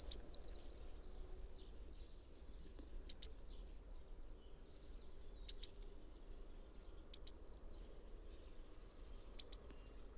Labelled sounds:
Eurasian Blue Tit (Cyanistes caeruleus)
- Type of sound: call
- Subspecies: obscurus
- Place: Ryedale District (near West Lutton), North Yorkshire, England, United Kingdom
- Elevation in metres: 100
- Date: 2019-01-21 08:19
- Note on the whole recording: Blue tit call ... song ..? not filtered parabolic ... parabolic ... background noise